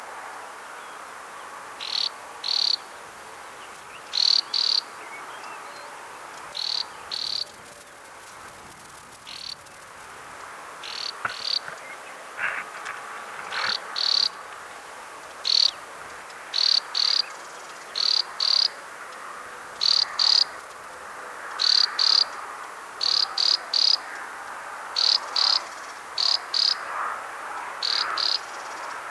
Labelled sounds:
Graceful Prinia (Prinia gracilis)
- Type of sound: call
- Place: Eilot bassin, HaArava Region, Be'er Sheva, South District, Israel
- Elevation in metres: 20
- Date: 2016-04-12 19:01